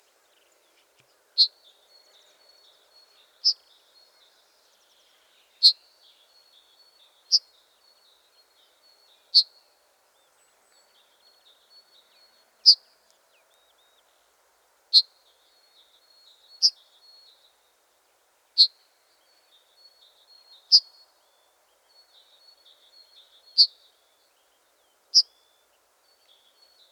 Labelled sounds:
Yellowhammer (Emberiza citrinella)
- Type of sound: call
- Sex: male
- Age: adult
- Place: Kreisfreie Stadt Frankfurt am Main (near Frankfurt am Main), Darmstadt, Hessen, Germany
- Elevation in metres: 200
- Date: 2021-03-23 12:45